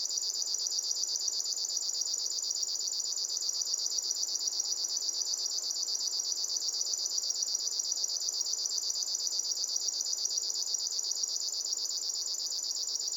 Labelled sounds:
River Warbler (Locustella fluviatilis)
- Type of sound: song